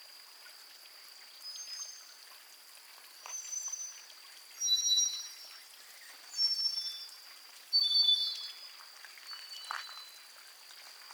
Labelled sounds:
Andean Solitaire (Myadestes ralloides)
- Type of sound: song